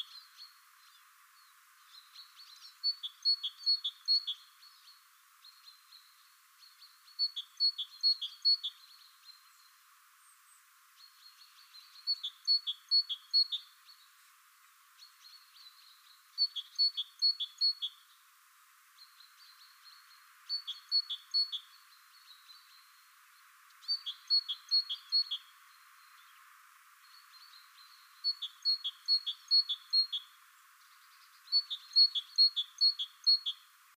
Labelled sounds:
Great Tit (Parus major)
- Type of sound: song